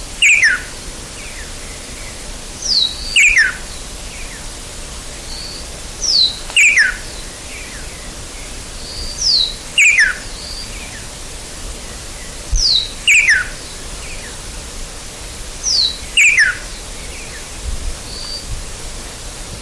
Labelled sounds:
Long-billed Wren (Cantorchilus longirostris)
- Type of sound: call